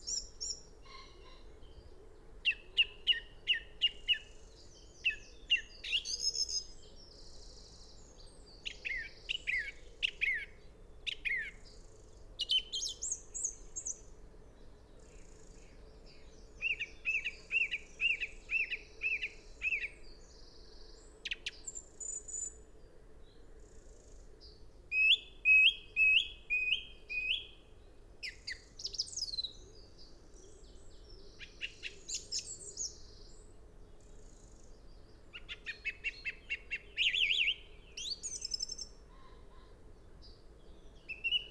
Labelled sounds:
Song Thrush (Turdus philomelos)
- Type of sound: song